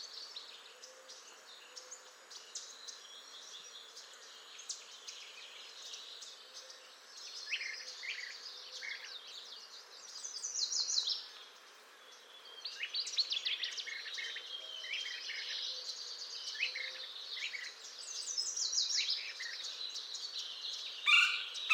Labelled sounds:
Gila Woodpecker (Melanerpes uropygialis)
- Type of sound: call